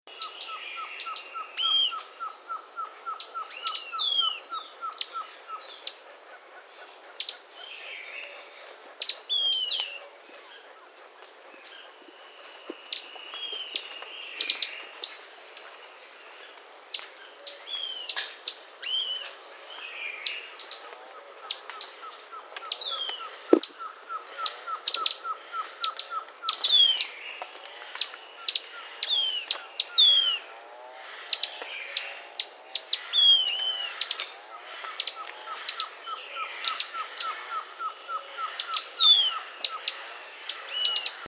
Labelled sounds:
Black-throated Antbird (Myrmophylax atrothorax)
- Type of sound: call
- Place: Rio Caura south of Maripa, Bolivar, Venezuela
- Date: 2007-01-06 08:15